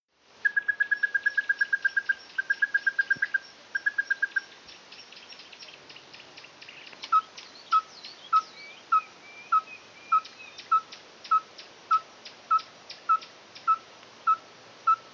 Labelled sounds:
Yellow-fronted Tinkerbird (Pogoniulus chrysoconus)
- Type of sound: call, song
- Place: Tramore Estate, Banket, Mashonaland West Province, Zimbabwe
- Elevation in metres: 1300
- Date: 1993-01-06 08:30
- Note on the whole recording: A bird sings from within the canopy of a tree in fairly open miombo woodland. Original recording analogue; converted to digital. Recording modified slightly, using high pass and low pass filtering, as well as slight amplification